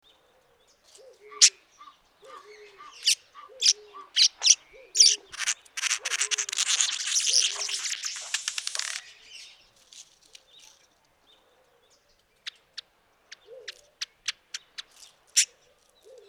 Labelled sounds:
Village Weaver (Ploceus cucullatus)
- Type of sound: call, song
- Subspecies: abyssinicus
- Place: Simbo Resort, Lake Langano, Ethiopia
- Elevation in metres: 1600
- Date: 2014-12-28 08:15
- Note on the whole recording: songs and calls from a non-breeding plumaged male bird moving low through dense shrubbery in dry forest adjacent to the lake